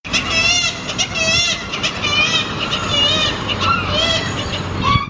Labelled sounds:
Black-legged Kittiwake (Rissa tridactyla)
- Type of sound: call
- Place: Boulogne-sur-Mer, Pas-de-Calais, Nord-Pas-de-Calais Picardie, France
- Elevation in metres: 10
- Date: 2016-08-04 13:00
- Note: Calling adults from the rooftop colonies in the harbour of Boulogne-sur-Mer . Lots of young birds present also, doing flight exercise